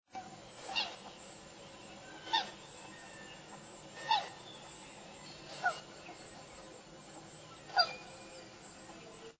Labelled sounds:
White-winged Coot (Fulica leucoptera)
- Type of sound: call
- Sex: female, male
- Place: Estancia La Candelaria, Lobos, Buenos Aires, Argentina
- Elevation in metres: 30
- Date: 1978-07-30 11:00
- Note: Calls of a small group of swimming coots